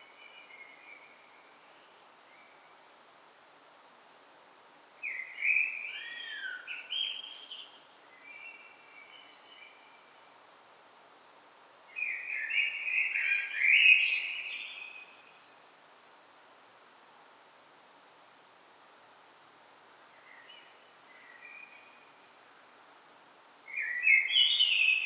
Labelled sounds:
Common Blackbird (Turdus merula)
- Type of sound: song